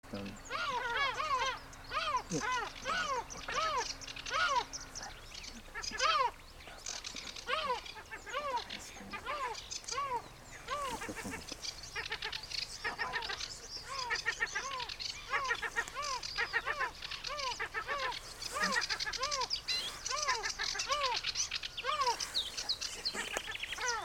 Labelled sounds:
Caspian Gull (Larus cachinnans)
- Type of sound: alarm call, flight call
- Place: Kozlovskiy Rayon, Chuvashia, Russian Federation
- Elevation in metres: 80
- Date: 2019-06-07 08:00